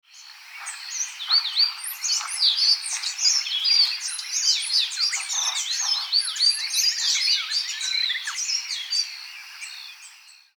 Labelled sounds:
White-eyed Slaty Flycatcher (Melaenornis fischeri)
- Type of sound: song
- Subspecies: fischeri
- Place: Maasai Education Centre, Narok County, Kenya
- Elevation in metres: 1900
- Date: 2017-03-25 06:30